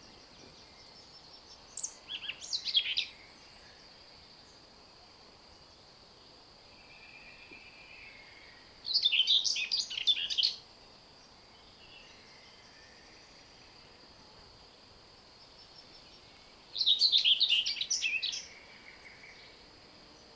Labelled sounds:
Common Whitethroat (Curruca communis)